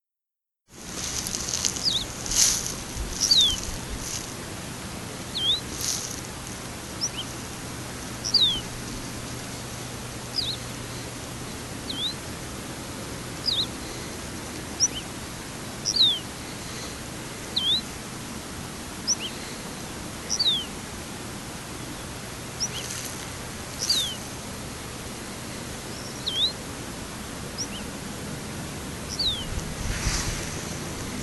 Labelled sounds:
Long-billed Pipit (Anthus similis)
- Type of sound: song
- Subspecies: captus
- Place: Ezor Be'er Sheva, Be'er Sheva, South District, Israel
- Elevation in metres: 440
- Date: 2014-03-19 07:00